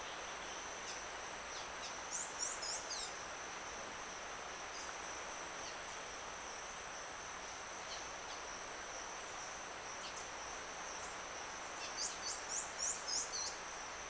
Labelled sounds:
White-shouldered Tanager (Loriotus luctuosus)
- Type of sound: call